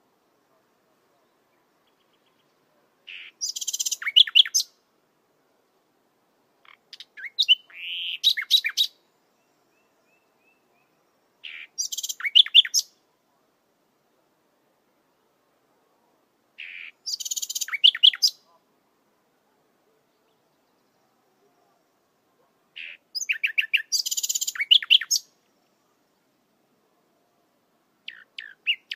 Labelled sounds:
Common Nightingale (Luscinia megarhynchos)
- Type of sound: aberrant